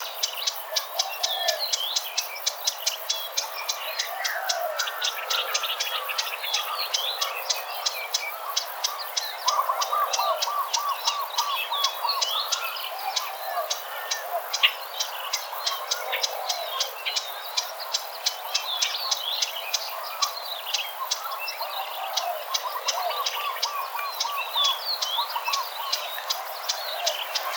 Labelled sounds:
Lanceolated Warbler (Locustella lanceolata)
- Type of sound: call
- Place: Bang Tanai (near Tambon Bang Tanai), Amphoe Pak Kret, Chang Wat Nonthaburi, Thailand
- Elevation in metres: 0
- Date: 2024-03-19 07:56